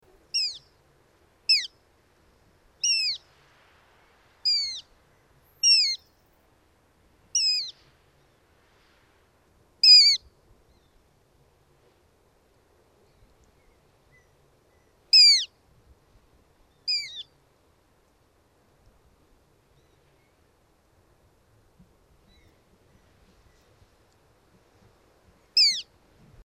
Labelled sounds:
Stout-billed Cinclodes (Cinclodes excelsior)
- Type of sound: call
- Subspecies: excelsior
- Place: Papallacta Pass, Napo, Ecuador
- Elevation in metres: 3800
- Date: 2010-06-30 11:30